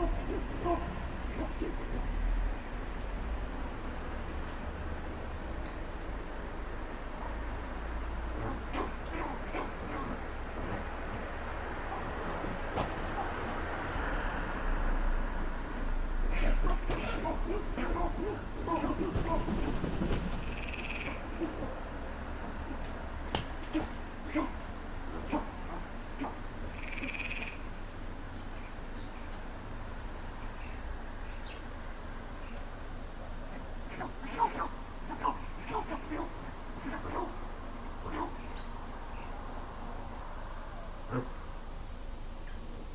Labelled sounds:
Northern Bald Ibis (Geronticus eremita)
- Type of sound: call